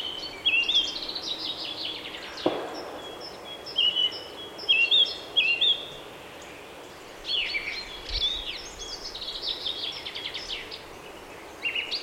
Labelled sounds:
Song Thrush (Turdus philomelos)
- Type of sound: song